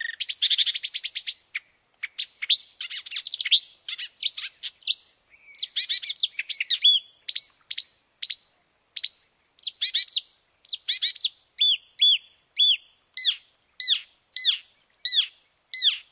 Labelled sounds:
Marsh Warbler (Acrocephalus palustris)